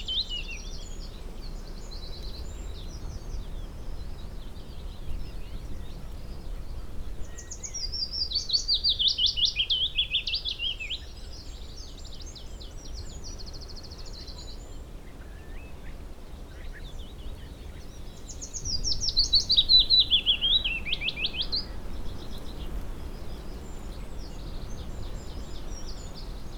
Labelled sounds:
Willow Warbler (Phylloscopus trochilus)
- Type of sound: song